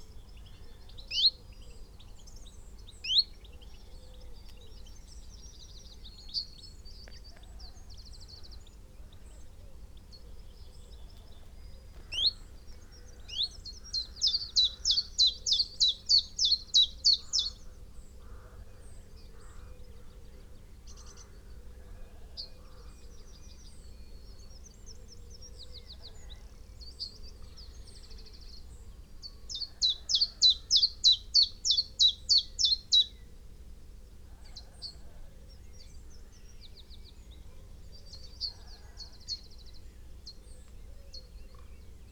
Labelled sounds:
Common Chiffchaff (Phylloscopus collybita)